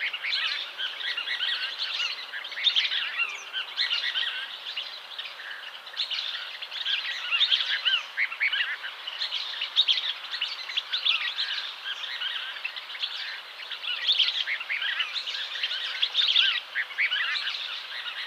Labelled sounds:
Cassin's Kingbird (Tyrannus vociferans)
- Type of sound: dawn song